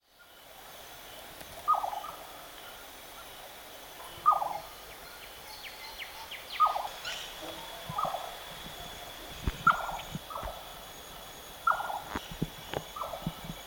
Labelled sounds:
Jerdon's Nightjar (Caprimulgus atripennis)
- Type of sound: call
- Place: Ernakulam, Kerala, India
- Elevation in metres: 110
- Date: 2018-01-03 18:30